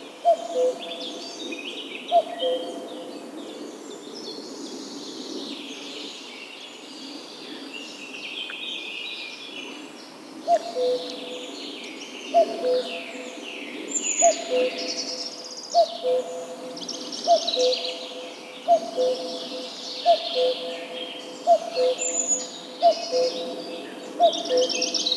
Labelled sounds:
Common Cuckoo (Cuculus canorus)
- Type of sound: song